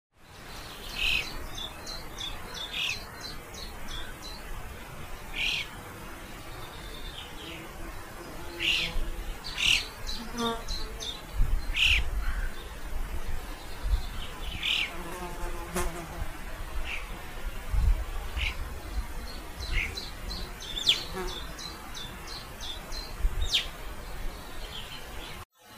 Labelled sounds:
Alpine Chough (Pyrrhocorax graculus)
- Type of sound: call
- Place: Monti Sibillini National Park, Marche Region, Italy
- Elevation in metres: 1500
- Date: 2010-06-30 16:00
- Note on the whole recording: Two types of calls ("zirr" and "ziieh").In mixed flock with red-billed choughs (well audible in the central section along with alpines) on the northern versant of Mt. Priora,chain of Monti Sibillini.Sound filtered to attenuate the wind's noise